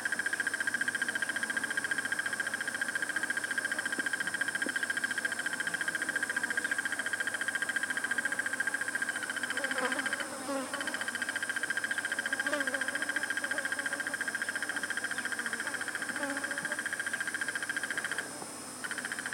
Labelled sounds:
Crested Barbet (Trachyphonus vaillantii)
- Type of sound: song